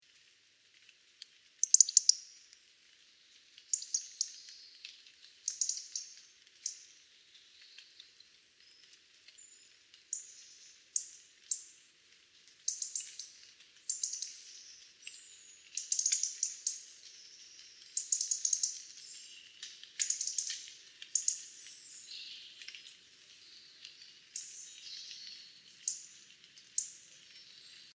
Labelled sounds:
European Robin (Erithacus rubecula)